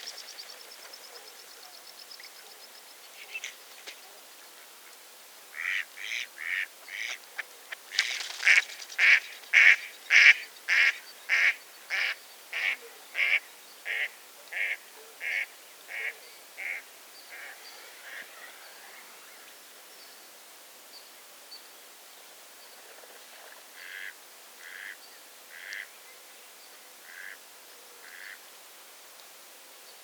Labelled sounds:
Mallard (Anas platyrhynchos)